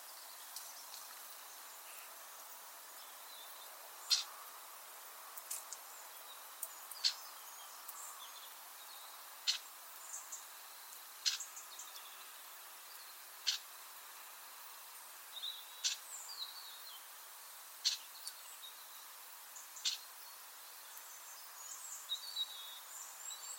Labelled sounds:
Eurasian Reed Warbler (Acrocephalus scirpaceus)
- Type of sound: call